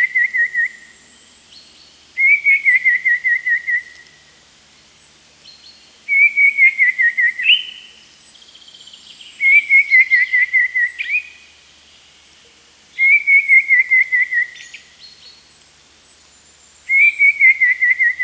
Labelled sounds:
Mistle Thrush (Turdus viscivorus)
- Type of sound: song